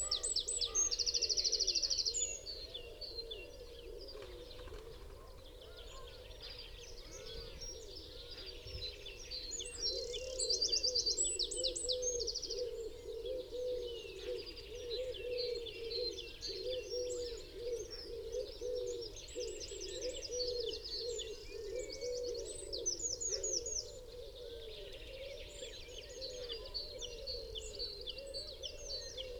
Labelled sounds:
Eurasian Wren (Troglodytes troglodytes)
- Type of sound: song